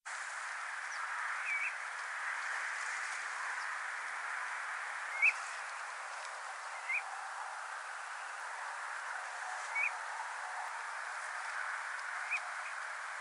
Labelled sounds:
Common Ringed Plover (Charadrius hiaticula)
- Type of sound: flight call
- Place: Hochfläche östlich Hochdorf an der Enz bei Ludwigsburg, Baden-Württemberg, Germany
- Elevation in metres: 340
- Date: 2014-09-03 07:30
- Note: Single bird searching for a place to rest